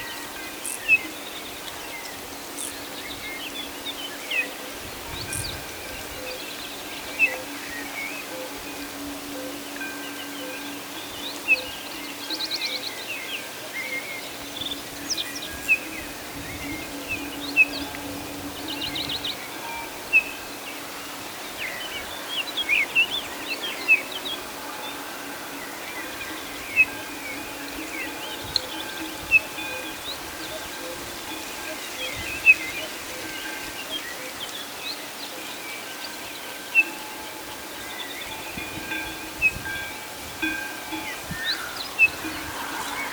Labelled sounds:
Common Rock Thrush (Monticola saxatilis)
- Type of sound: call
- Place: Leuk, Leuk, Wallis, Switzerland
- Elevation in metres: 1080
- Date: 2020-06-01 09:30